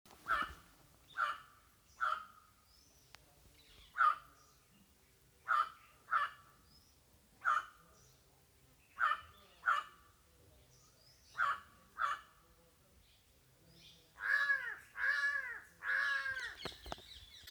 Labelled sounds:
Indian Jungle Crow (Corvus culminatus)
- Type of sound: call
- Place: Bija Kheri, Hoshangabad, Madhya Pradesh, India
- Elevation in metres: 380
- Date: 2019-01-13 01:30